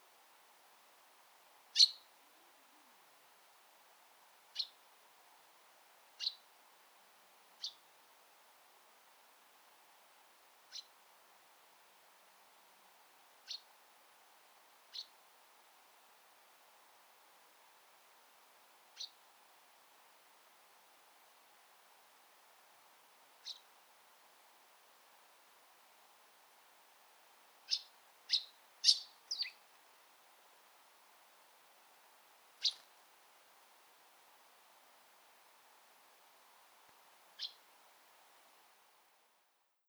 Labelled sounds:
Eurasian Tree Sparrow (Passer montanus)
- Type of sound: call